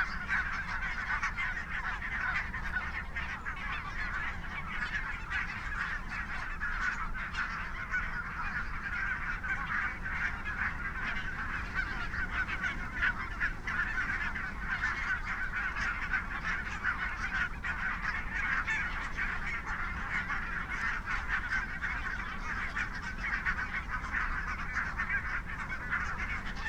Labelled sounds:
Barnacle Goose (Branta leucopsis)